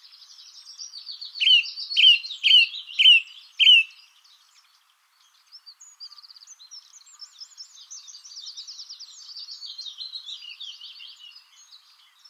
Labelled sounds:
Song Thrush (Turdus philomelos)
- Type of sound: song